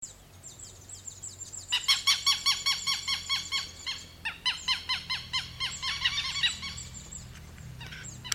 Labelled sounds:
Southern Lapwing (Vanellus chilensis)
- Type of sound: song
- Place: Guatapé, Antioquia, Colombia
- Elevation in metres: 1900
- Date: 2014-01-06 07:01
- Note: A group of 4 individuals